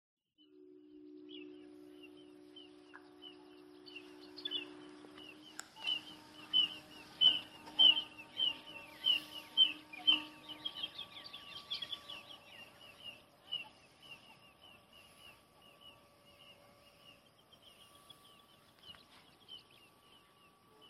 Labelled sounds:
Little Ringed Plover (Charadrius dubius)
- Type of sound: call
- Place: BTPS Tapti River, India
- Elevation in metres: 190
- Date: 2017-03-04